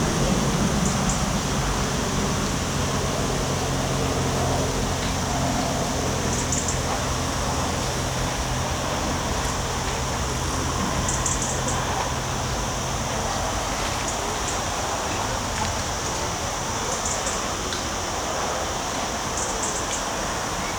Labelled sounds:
European Robin (Erithacus rubecula)
- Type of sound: call
- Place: Santa Maria (near Tavira), Tavira, Faro, Portugal
- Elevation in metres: 0
- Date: 2019-08-18 20:23